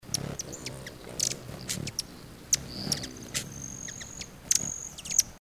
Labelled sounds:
Rivoli's Hummingbird (Eugenes fulgens)
- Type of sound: call
- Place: Portal, Arizona, United States
- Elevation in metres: 1400
- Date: 2013-04-18 16:33
- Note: adult male calls (at feeder), including rasps and short rattle, but no major interactions